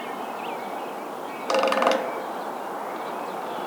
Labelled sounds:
Northern Flicker (Colaptes auratus)
- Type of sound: drumming
- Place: Arvada, Jefferson County, Colorado, United States
- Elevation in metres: 1700
- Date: 2014-05-10 06:30
- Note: Bird was drumming on a metal vent cap of a house